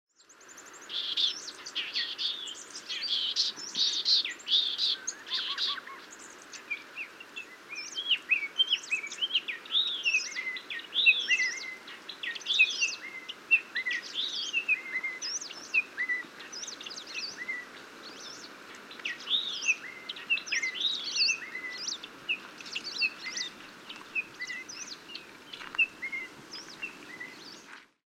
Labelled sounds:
White-backed Black Tit (Melaniparus leuconotus)
- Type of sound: song
- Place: Dinsho Headquarters, Ethiopia
- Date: 2015-12-09 16:00